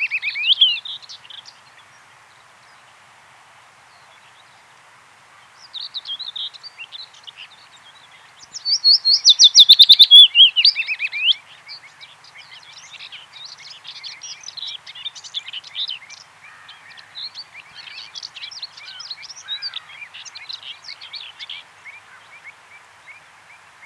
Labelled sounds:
Willow Warbler (Phylloscopus trochilus)
- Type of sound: song